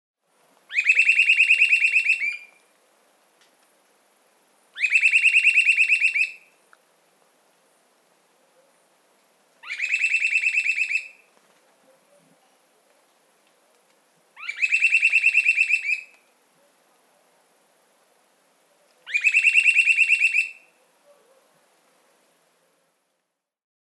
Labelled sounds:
Grey-hooded Attila (Attila rufus)
- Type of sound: song
- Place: Microregion of Caraguatatuba, São Paulo, Brazil
- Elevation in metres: 550
- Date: 2013-05-01 08:30